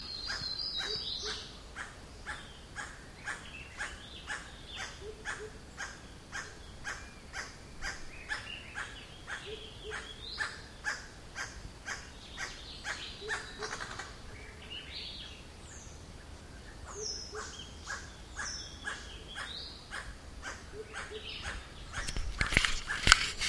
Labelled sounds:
Emerald Toucanet (Aulacorhynchus prasinus)
- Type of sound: song
- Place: El Salvador Apaneca, Ahuachapán, Parche de Bosque Las Isabellas, El Salvador
- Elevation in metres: 1100
- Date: 2013-04-06 07:30